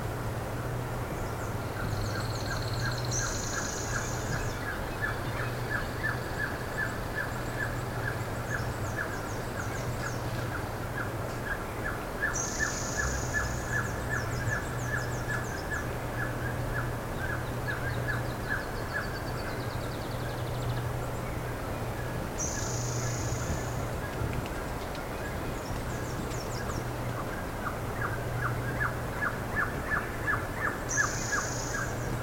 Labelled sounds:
Andean Guan (Penelope montagnii)
- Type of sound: call